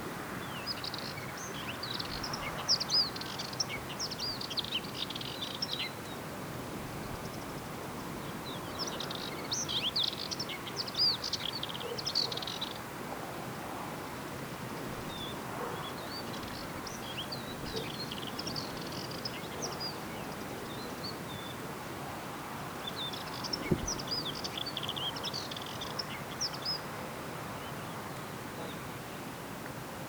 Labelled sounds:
Sardinian Warbler (Curruca melanocephala)
- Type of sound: song